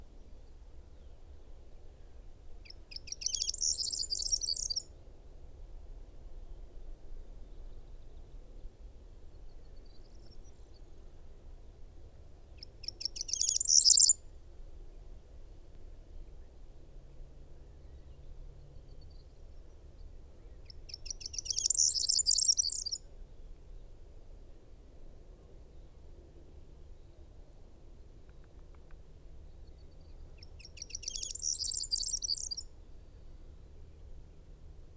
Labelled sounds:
Corn Bunting (Emberiza calandra)
- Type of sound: song
- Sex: male
- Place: Ryedale District (near Helperthorpe), North Yorkshire, England, United Kingdom
- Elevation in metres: 80
- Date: 2013-06-29 06:13